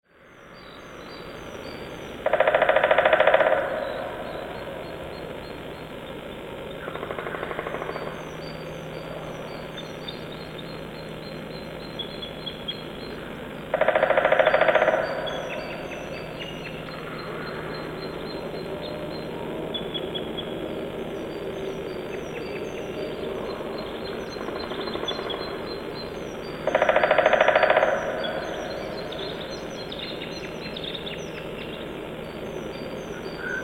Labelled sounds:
Eurasian Three-toed Woodpecker (Picoides tridactylus)
- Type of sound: drumming
- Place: Hamra NP, Sweden
- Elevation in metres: 420
- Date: 2021-03-31 06:30